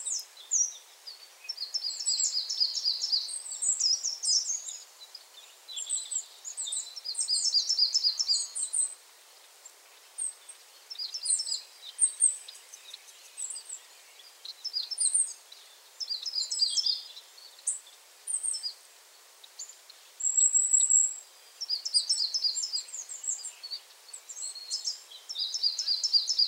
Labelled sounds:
Coal Tit (Periparus ater)